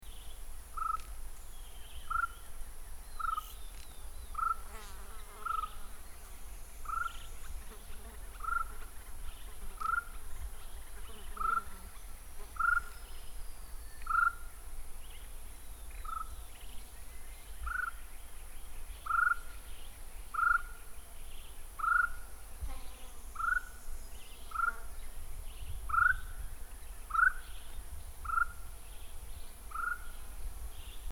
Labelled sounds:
Rufous-tailed Antthrush (Chamaeza ruficauda)
- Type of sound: song
- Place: Forestal Belga (Cruce Caballero), San Pedro, Misiones, Argentina
- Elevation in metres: 420
- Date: 2019-10-15 10:00
- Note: BLL526-31 "AVES ARGENTINAS/AOP Inventario Fauna"